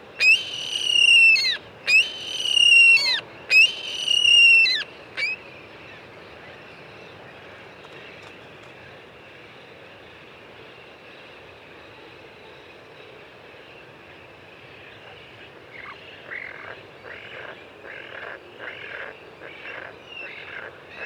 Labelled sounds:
Cassin's Auklet (Ptychoramphus aleuticus)
- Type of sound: song